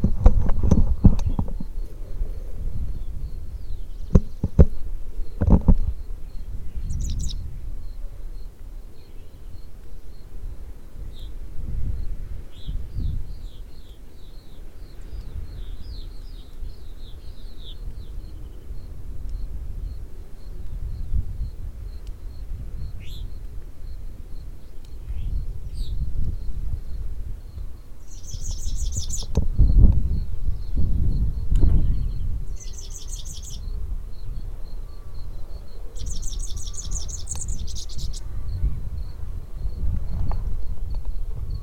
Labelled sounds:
Greater Yellow Finch (Sicalis auriventris)
- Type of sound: song